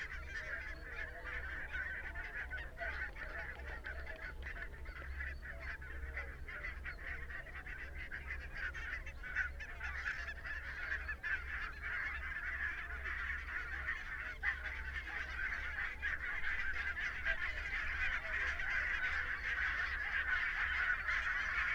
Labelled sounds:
Barnacle Goose (Branta leucopsis)